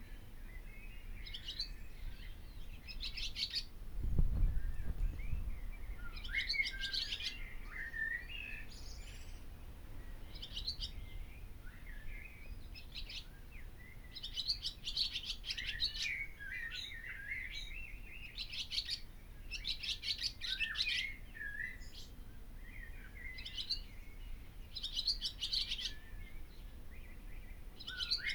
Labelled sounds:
Barn Swallow (Hirundo rustica)
- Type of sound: song